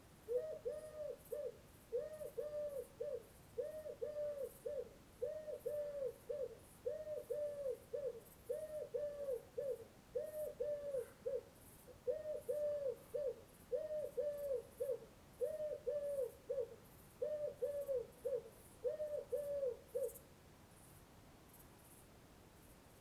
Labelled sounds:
Eurasian Collared Dove (Streptopelia decaocto)
- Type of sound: song
- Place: Gmina Krzemieniewo (near Bojanice), leszczyński, Wielkopolskie, Poland
- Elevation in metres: 100
- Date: 2021-08-12 05:10
- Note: Small old orchard at the edge of village. Recorder Zoom H1n. No edit